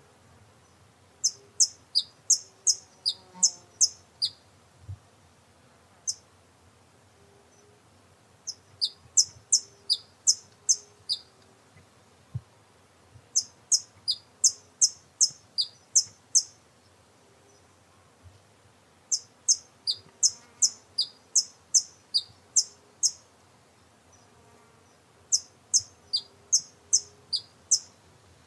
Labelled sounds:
White-vented Violetear (Colibri serrirostris)
- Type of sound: song